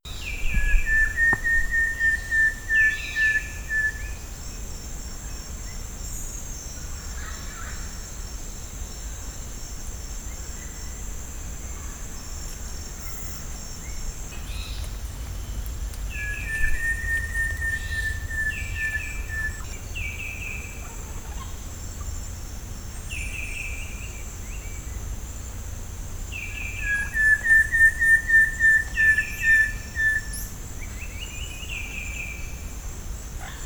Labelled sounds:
Streak-chested Antpitta (Hylopezus perspicillatus)
- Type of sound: song
- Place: Pipeline Road, Soberania National Park, Panama
- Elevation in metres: 70
- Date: 2017-03-09 06:40
- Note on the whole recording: These five songs were taken from about 4 minutes of recording. The antpitta was foraging about 8 to 10 m from me. Spadebill sang quietly at 0:05